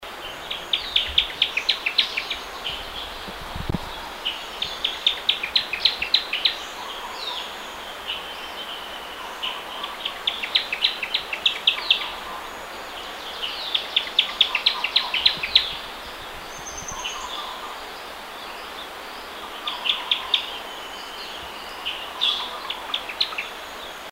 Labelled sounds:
Common Newtonia (Newtonia brunneicauda)
- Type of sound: song
- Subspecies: brunneicauda
- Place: Ranomafana National Park, Fianarantsoa, Madagascar
- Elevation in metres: 1100
- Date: 2013-11-08 09:00